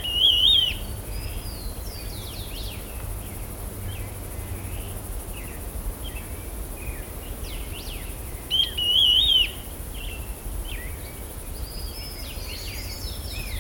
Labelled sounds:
Stripe-backed Antbird (Myrmorchilus strigilatus)
- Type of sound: duet